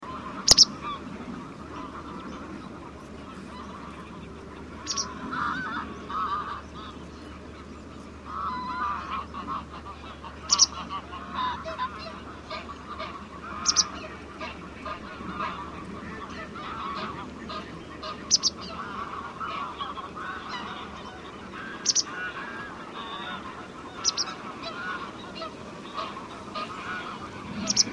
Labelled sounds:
White Wagtail (Motacilla alba)
- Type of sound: call
- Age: adult
- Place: Birieux, Ain, Auvergne-Rhône-Alpes, France
- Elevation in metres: 280
- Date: 2019-10-20 08:30